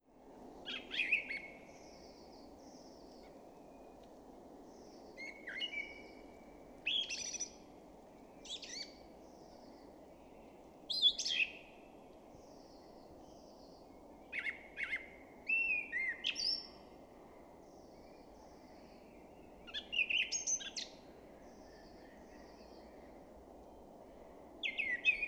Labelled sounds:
Song Thrush (Turdus philomelos)
- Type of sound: song
- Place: Grössjön, Umeå, Västerbotten, Sweden
- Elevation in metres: 30
- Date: 2019-05-05 07:00